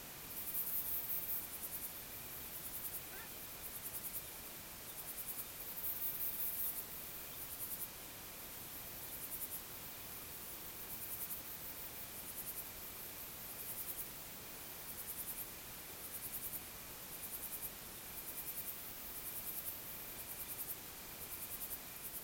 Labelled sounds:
Grey Heron (Ardea cinerea)
- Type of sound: nocturnal flight call
- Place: EIN Alta Garrotxa - Coll de Malrem, Spain
- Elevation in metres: 1100
- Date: 2020-09-14 04:03